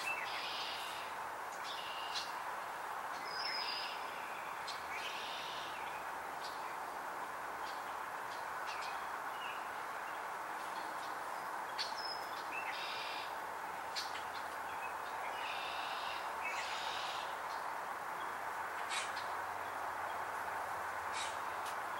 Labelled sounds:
Red-winged Blackbird (Agelaius phoeniceus)